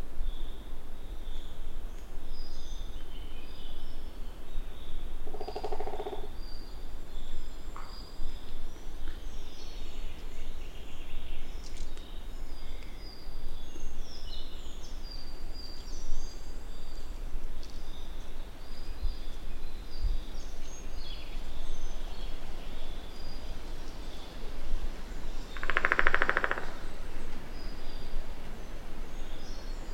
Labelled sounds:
Eurasian Three-toed Woodpecker (Picoides tridactylus)
- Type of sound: drumming